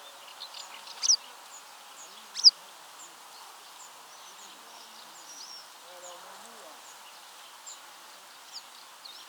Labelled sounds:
Western Yellow Wagtail (Motacilla flava)
- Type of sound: flight call, migrating bird
- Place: Cap Leucate, Leucate, Langeudoc-Rousillon, France
- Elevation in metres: 40
- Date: 2018-05-19 06:30